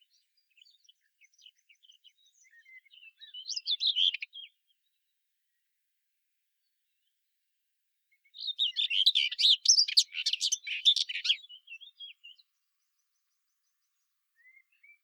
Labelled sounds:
Common Whitethroat (Curruca communis)
- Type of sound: song